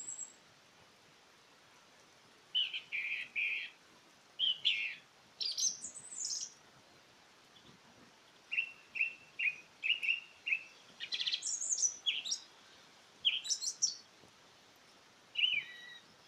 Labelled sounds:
Song Thrush (Turdus philomelos)
- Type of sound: song